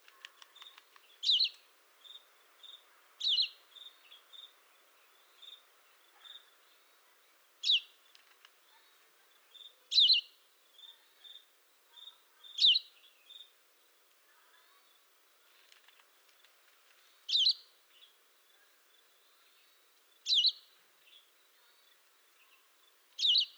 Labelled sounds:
Painted Whitestart (Myioborus pictus)
- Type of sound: vesper calling